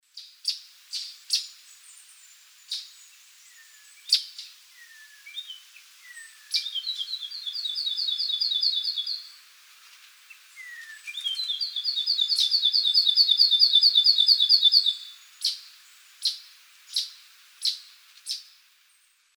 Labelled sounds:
Rufous Wren (Cinnycerthia unirufa)
- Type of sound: call, song
- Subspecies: unibrunnea
- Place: Napo: upper Cordillera de los Huacamayos, Ecuador
- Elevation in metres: 2200
- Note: Moore et al. 2013: Bird Sounds of Ecuador DVD Single birds